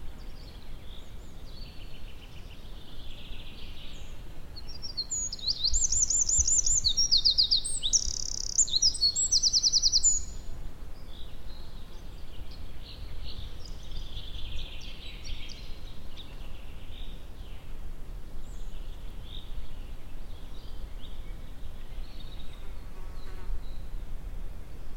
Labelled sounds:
Eurasian Wren (Troglodytes troglodytes)
- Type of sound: song